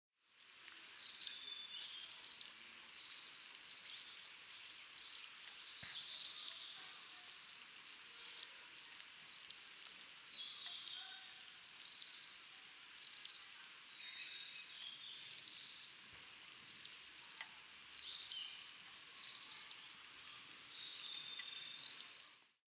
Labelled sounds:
Ryukyu Minivet (Pericrocotus tegimae)
- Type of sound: call
- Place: Mi-ike, Miyazaki Prefecture, Japan
- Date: 2015-05-24 9:30